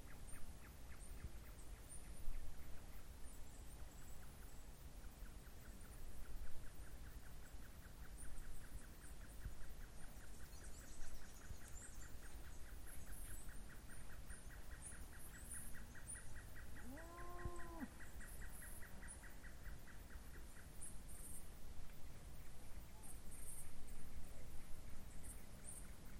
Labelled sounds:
Blackish Tapaculo (Scytalopus latrans)
- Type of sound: song